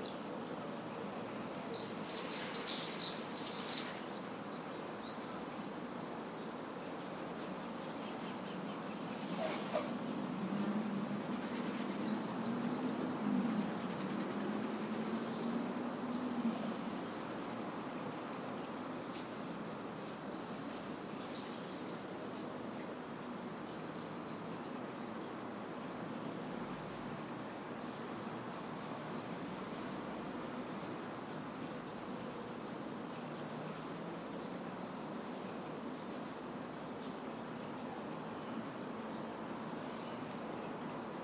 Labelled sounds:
Common Swift (Apus apus)
- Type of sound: call